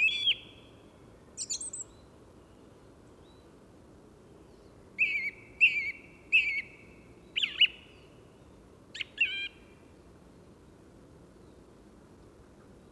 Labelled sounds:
Song Thrush (Turdus philomelos)
- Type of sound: song